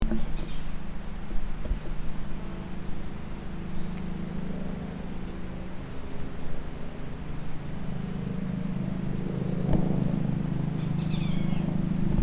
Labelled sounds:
Squirrel Cuckoo (Piaya cayana)
- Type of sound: song
- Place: Santa Fé de Antioquia, Antioquia, Colombia
- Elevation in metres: 700
- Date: 2017-06-23 16:00
- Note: A single individual (probably male), was seen an heard on canopy into forest near a forest gap. Recording distance was 10 meters